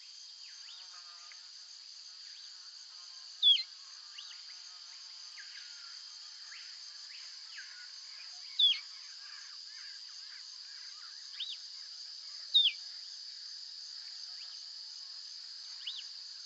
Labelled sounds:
Plumbeous Seedeater (Sporophila plumbea)